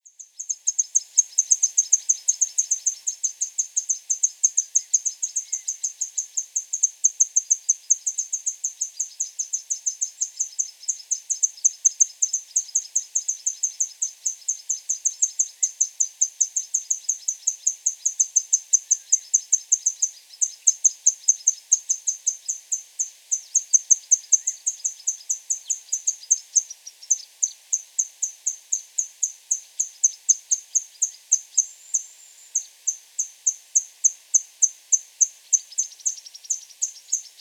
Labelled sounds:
Buff-barred Warbler (Phylloscopus pulcher)
- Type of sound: call
- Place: Mount Victoria, Myanmar
- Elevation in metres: 2730
- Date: 2019-11-21 15:15